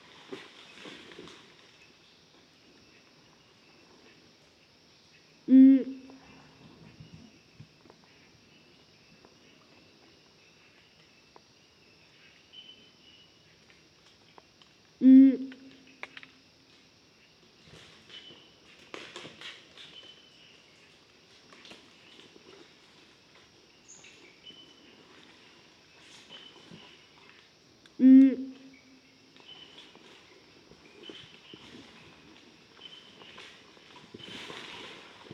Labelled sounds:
Vermiculated Fishing Owl (Scotopelia bouvieri)
- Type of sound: song